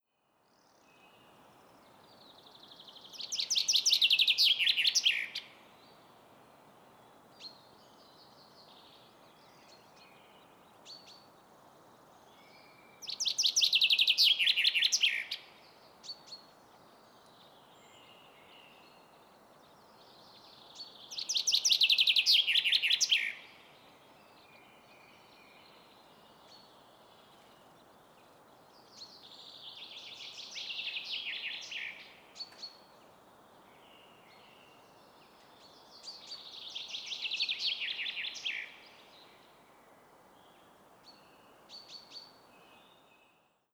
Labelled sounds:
Common Chaffinch (Fringilla coelebs)
- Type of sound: song
- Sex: male
- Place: Kalana, Hiiumaa vald, Hiiu maakond, Estonia
- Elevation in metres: 30
- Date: 2020-05-14 08:30